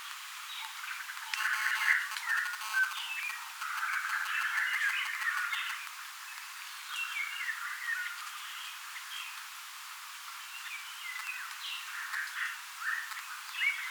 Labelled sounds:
Tanzanian Illadopsis (Illadopsis distans)
- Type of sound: song